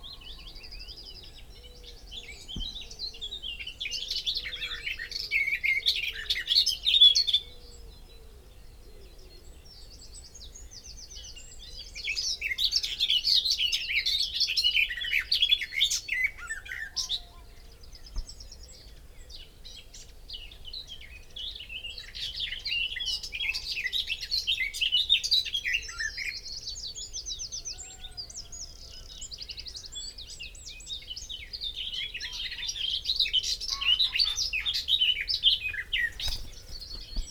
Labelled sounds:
Garden Warbler (Sylvia borin)
- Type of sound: song